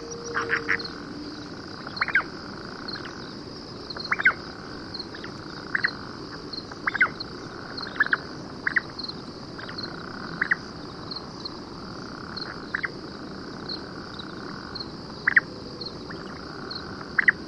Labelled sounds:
Lichtenstein's Sandgrouse (Pterocles lichtensteinii)